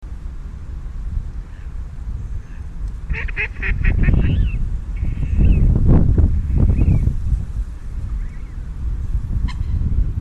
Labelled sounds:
Water Rail (Rallus aquaticus)
- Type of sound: call
- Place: Genneper Parken, Eindhoven, Noord-Brabant, Netherlands
- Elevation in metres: 20
- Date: 2018-09-15 11:51